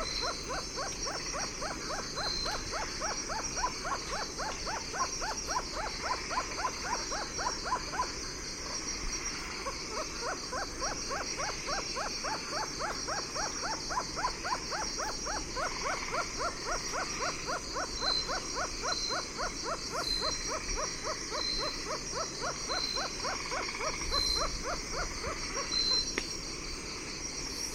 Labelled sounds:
Speckled Boobook (Ninox punctulata)
- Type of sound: call